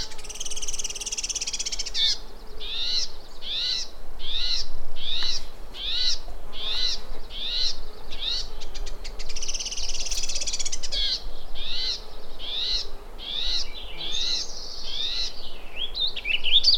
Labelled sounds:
Warbling Vireo (Vireo gilvus)
- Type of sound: call